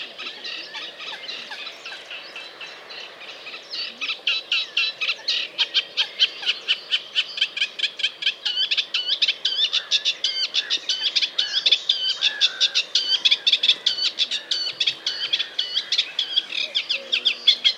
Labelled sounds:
Eurasian Reed Warbler (Acrocephalus scirpaceus)
- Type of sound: song